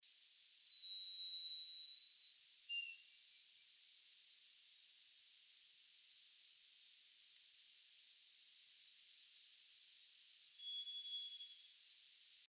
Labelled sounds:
Brown Creeper (Certhia americana)
- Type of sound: call
- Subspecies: occidentalis
- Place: Fish Creek, near Hyder, Alaska, United States
- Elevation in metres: 40
- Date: 2014-06-24 07:50